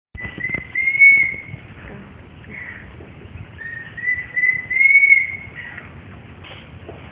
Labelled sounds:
Changeable Hawk-Eagle (Nisaetus cirrhatus)
- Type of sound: call
- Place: Natural Resource Conservation Agency, Surabaya, Indonesia
- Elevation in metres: 60
- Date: 2013-03-21 13:52
- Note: Nisaetus cirrhatus sound was recorded in the cage of Natural Resource Conservation Agency, where the eagle was rehabilitated before the release. In the cage there was a juvenile Javan Hawk-eagle, in the same stage